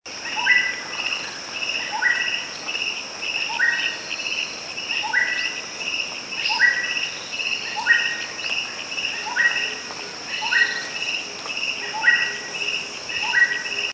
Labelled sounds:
Black-winged Oriole (Oriolus nigripennis)
- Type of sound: song
- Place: Obudu Cattle Ranch Nature Reserve, Cross River., Nigeria
- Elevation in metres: 1600
- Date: 2015-04-11 10:30